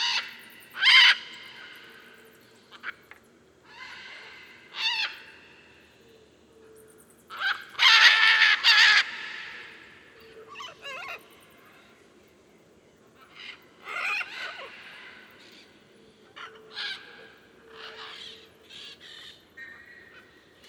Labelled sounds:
Red-and-green Macaw (Ara chloropterus)
- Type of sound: call